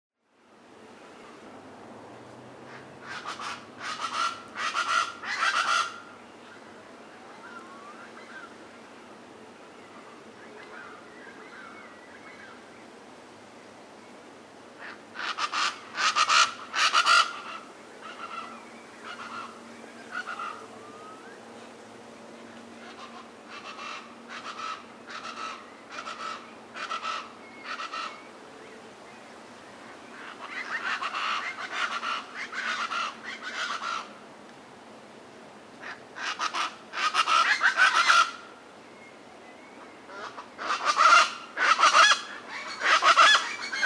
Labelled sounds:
Plain Chachalaca (Ortalis vetula)
- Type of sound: call
- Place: Frontera Audubon, Weslaco, Hidalgo County, Texas, United States
- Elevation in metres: 30
- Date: 2015-05-14 09:24